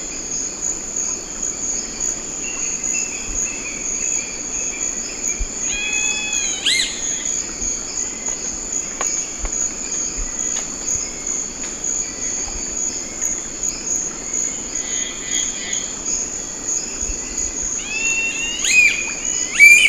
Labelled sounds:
Uniform Woodcreeper (Hylexetastes uniformis)
- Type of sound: song